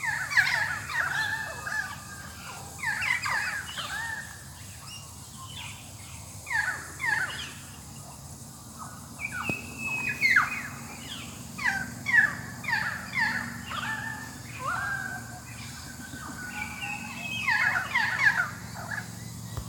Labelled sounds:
Pied Currawong (Strepera graculina)
- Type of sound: song